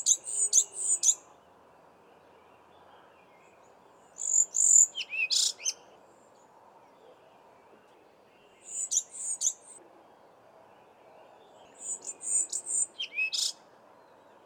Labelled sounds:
Fiscal Flycatcher (Melaenornis silens)
- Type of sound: dawn song
- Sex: male
- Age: adult
- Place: Makana Local Municipality (near Makhanda), Western District, Eastern Cape, South Africa
- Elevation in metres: 650
- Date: 2021-09-13 06:30
- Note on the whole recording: Male bird seen singing in the dawn chorus in early spring on a warm, calm morning